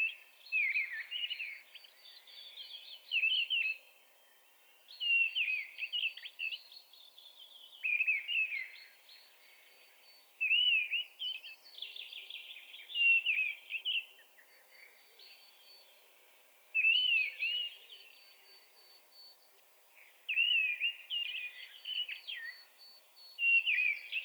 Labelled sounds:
Mistle Thrush (Turdus viscivorus)
- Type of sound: song